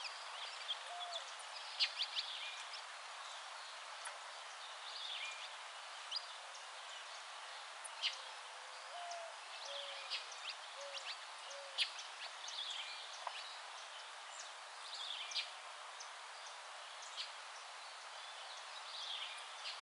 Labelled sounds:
Tawny-shouldered Blackbird (Agelaius humeralis)
- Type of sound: call